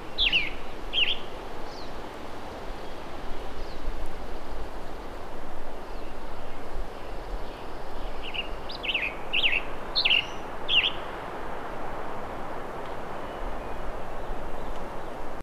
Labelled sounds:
Western Tanager (Piranga ludoviciana)
- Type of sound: song